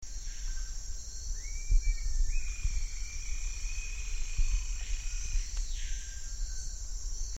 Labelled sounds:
Yellow-billed Jacamar (Galbula albirostris)
- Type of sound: song
- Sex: male
- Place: Presidente Figueiredo, Amazonas, Brazil
- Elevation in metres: 40
- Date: 2010-09-30 09:30